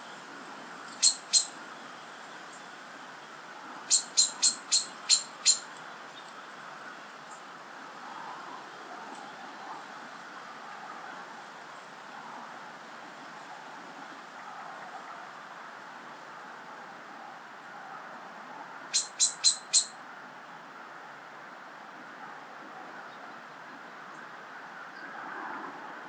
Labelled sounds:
Common Blackbird (Turdus merula)